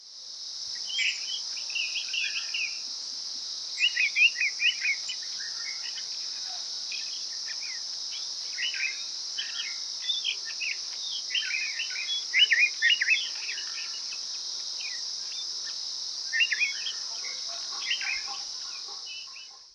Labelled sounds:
Red-vented Bulbul (Pycnonotus cafer)
- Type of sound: call
- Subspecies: bengalensis
- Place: Nagarkot (north), Kavrepalanchok District, Bagmati Province, Nepal
- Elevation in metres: 1900
- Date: 2023-10-10 07:45